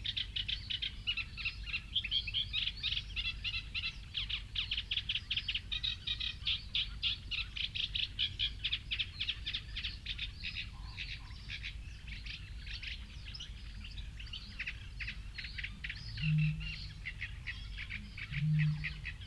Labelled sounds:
Eurasian Bittern (Botaurus stellaris)
- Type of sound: song